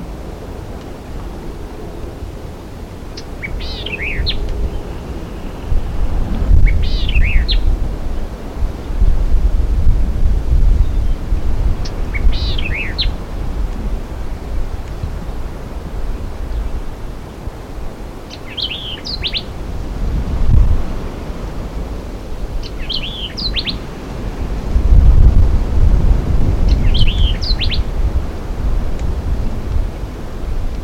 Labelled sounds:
White-eyed Vireo (Vireo griseus)
- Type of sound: song